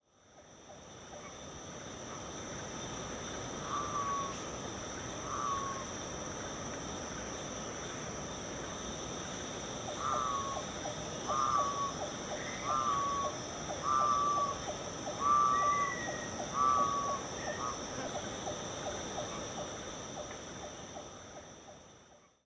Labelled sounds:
Garnet Pitta (Erythropitta granatina)
- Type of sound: subsong
- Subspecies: coccinea
- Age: adult
- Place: Taman Negara (Merapoh), Pahang, Malaysia
- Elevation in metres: 180
- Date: 2018-07-10 14:30